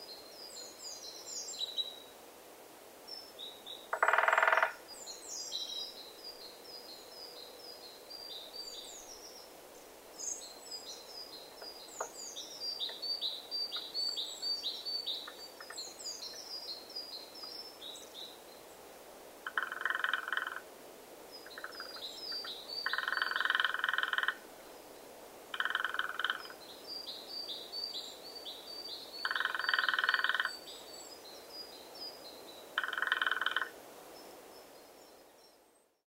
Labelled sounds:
Lesser Spotted Woodpecker (Dryobates minor)
- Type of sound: Drumming